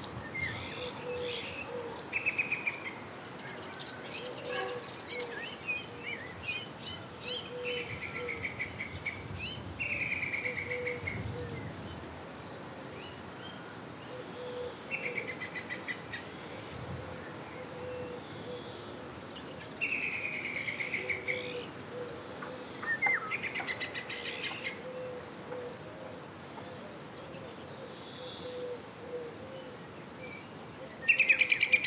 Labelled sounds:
Iberian Green Woodpecker (Picus sharpei)
- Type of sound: call